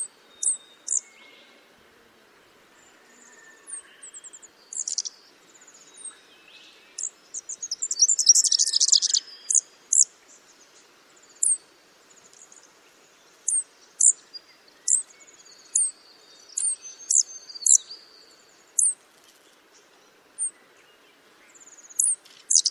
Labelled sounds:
Superb Fairywren (Malurus cyaneus)
- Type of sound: Call and alarm call